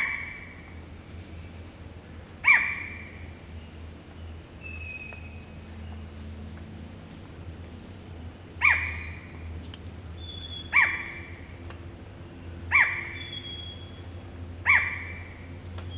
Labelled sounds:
Barred Forest Falcon (Micrastur ruficollis)
- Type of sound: song